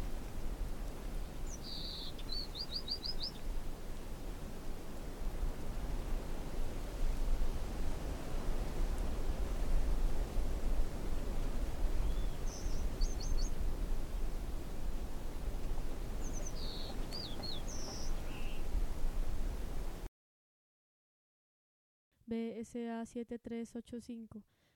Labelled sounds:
Grass Wren (Cistothorus platensis)